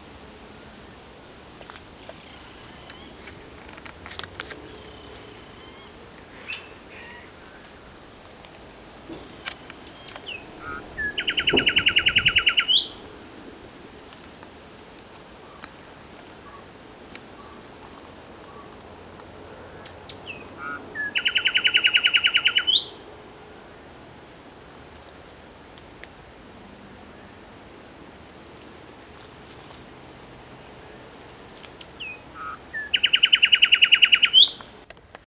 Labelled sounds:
Banded Wren (Thryophilus pleurostictus)
- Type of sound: song